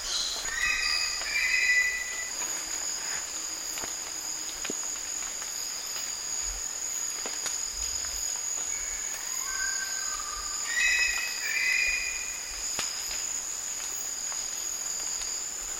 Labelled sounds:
Dusky Megapode (Megapodius freycinet)
- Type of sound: alarm call